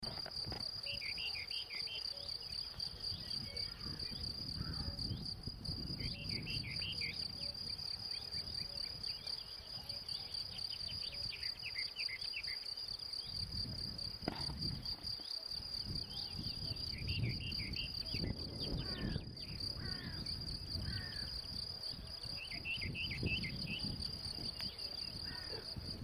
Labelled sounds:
Western Orphean Warbler (Curruca hortensis)
- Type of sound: song
- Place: Sierra de Béjar (near Navalmoral), Salamanca, Castilla y León, Spain
- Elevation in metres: 800
- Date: 2021-05-28 10:00